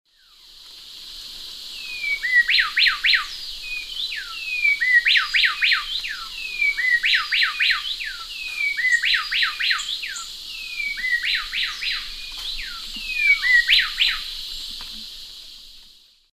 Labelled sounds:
Coraya Wren (Pheugopedius coraya)
- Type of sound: duet
- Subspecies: griseipectus
- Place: Napo: Río Hollín 17 road km NE Archidona, Ecuador
- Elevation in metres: 750